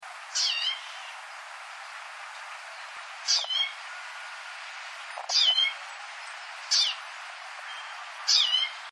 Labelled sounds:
Green-headed Sunbird (Cyanomitra verticalis)
- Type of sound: call
- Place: Kitisuru, Nairobi, Kenya
- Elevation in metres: 1740
- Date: 2012-02-03